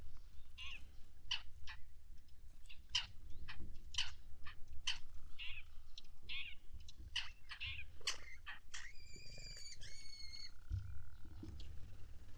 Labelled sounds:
Isabelline Shrike (Lanius isabellinus)
- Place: Lamaiin Hiid, Saixan-Ovoo, Dundgovi, Mongolia
- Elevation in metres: 1300
- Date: 2023-05-29 05:19